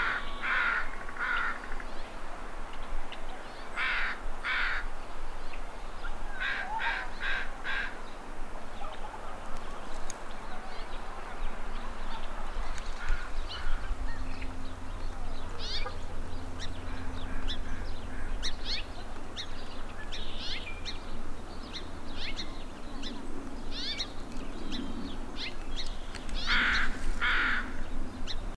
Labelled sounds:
American Crow (Corvus brachyrhynchos)
- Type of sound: Recorded on a Marantz PMD661 recorder using a Sennheiser ME66 microphone. playback-used:no